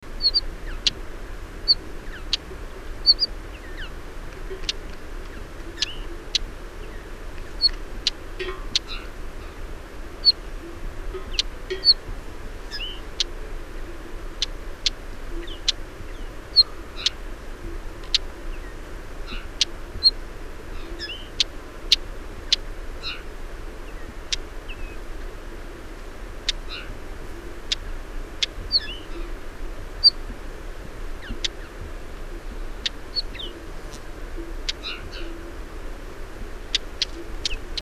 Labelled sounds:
Northern Wheatear (Oenanthe oenanthe)
- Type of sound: alarm call
- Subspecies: oenanthe
- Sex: female
- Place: Pyrénées National Park (near Estaing), Hautes-Pyrénées, Midi-Pyrénées, France
- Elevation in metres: 1900
- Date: 2006-07-25 13:00
- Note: Female, alarm calls, with foods in the beak. Be carefull, a linaria cannabina is singing in background